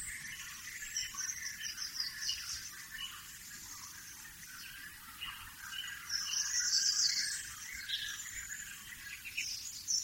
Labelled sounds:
Sulphur-breasted Warbler (Phylloscopus ricketti)
- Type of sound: song
- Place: (Phnom Aoral) ឃុំ ត្រពាំងជោ, ស្រុកឱរ៉ាល់, ខេត្តកំពង់ស្ពឺ, Cambodia
- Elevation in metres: 1700
- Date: 2015-02-13 15:30